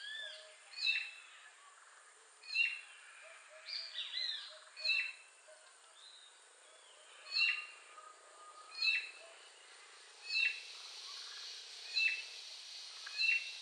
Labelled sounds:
Hauxwell's Thrush (Turdus hauxwelli)
- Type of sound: song